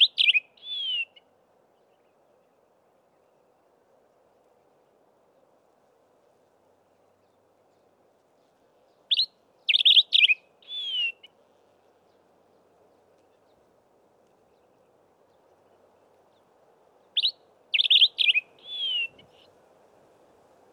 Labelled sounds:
Sombre Greenbul (Andropadus importunus)
- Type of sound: song